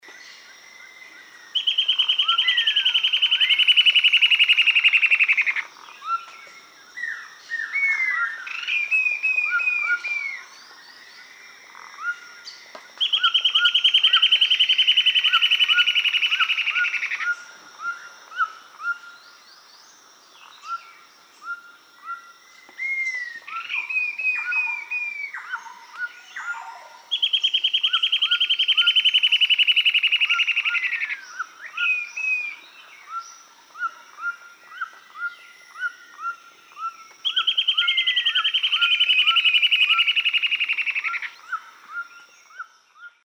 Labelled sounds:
White-browed Antbird (Myrmoborus leucophrys)
- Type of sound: Song
- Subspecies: leucophrys
- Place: Reserva Extrativista Alto Juruá. Pedra Pintada, Brazil
- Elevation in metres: 230
- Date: 1999-09-18 06:50
- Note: In sucessional vegetation, mainly composed of low cecropias. Male, after playback